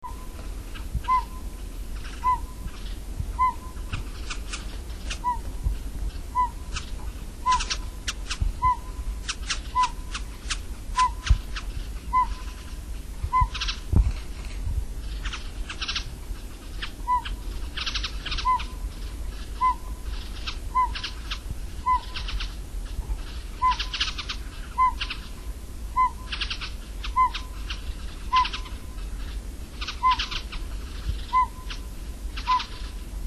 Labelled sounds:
Northern Pygmy Owl (Glaucidium californicum)
- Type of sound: song
- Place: Cibola National Forest (near Ramah), McKinley, New Mexico, United States
- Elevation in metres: 2200
- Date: 2013-01-19 10:30
- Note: Responded to whistle imitation . Recorded in a ponderosa/juniper forest